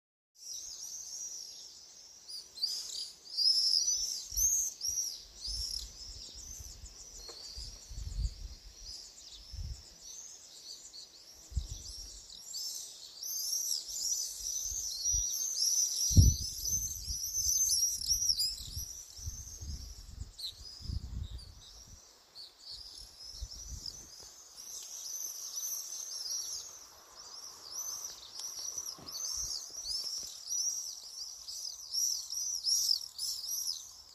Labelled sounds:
Common Swift (Apus apus)
- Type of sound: call
- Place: Serra Pedace, Cosenza, Calabria, Italy
- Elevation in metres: 1500
- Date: 2019-06-26 15:00
- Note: colonia nidif. c.se rizzut